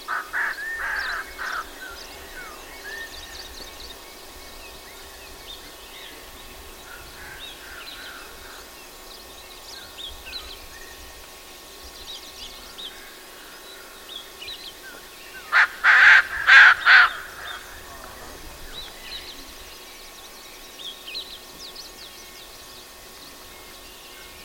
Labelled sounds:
Koklass Pheasant (Pucrasia macrolopha)
- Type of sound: song